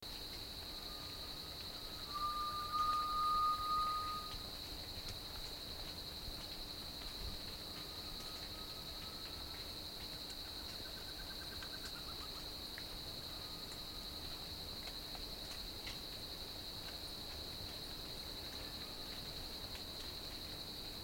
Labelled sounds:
Cinereous Tinamou (Crypturellus cinereus)
- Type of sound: song
- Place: PNN Chiribiquete, Solano, Caquetá, Colombia
- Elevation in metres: 350
- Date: 2000-01-04